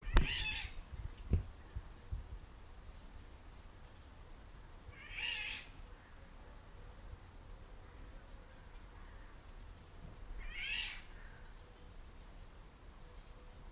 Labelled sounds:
Eurasian Golden Oriole (Oriolus oriolus)
- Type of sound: call
- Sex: male
- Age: adult
- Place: Eğirdir, Eğirdir, Isparta, Turkey
- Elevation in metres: 900
- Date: 2021-07-20 13:30